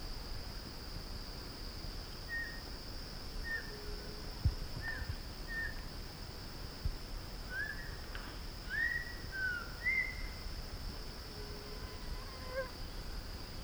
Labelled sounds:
Audubon's Oriole (Icterus graduacauda)